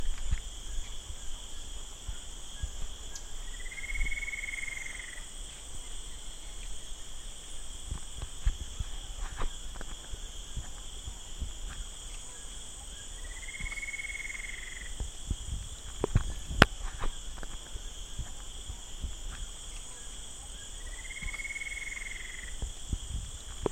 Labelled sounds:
Spot-backed Antwren (Herpsilochmus dorsimaculatus)
- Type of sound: song
- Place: Manaus, Amazonas, Brazil
- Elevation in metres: 130
- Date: 2014-03-11 16:00